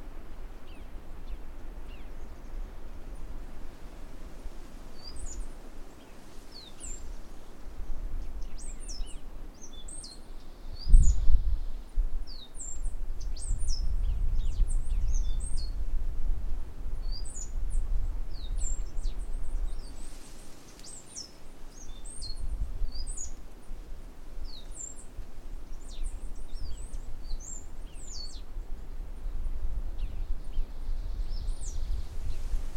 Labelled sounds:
Grey-browed Brushfinch (Arremon assimilis)